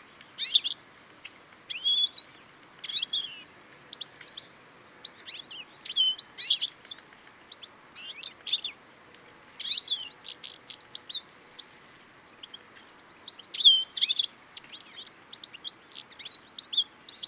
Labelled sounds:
European Goldfinch (Carduelis carduelis)